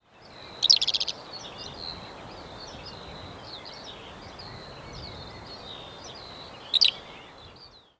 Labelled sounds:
Eurasian Skylark (Alauda arvensis)
- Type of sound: call, flight call
- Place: Saint-Pierre-de-la-Fage, Hérault, Occitanie, France
- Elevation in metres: 650
- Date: 2017-06-03 21:05
- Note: First call from the ground, second one at take-off. High-pass filtered (500Hz, 6dB)